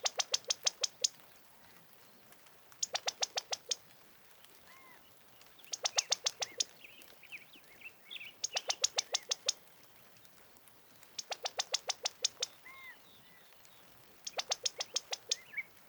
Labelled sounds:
California Quail (Callipepla californica)